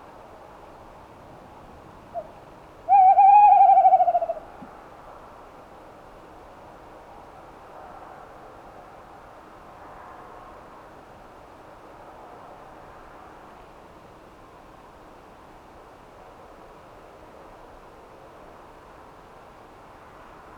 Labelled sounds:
Tawny Owl (Strix aluco)
- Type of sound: song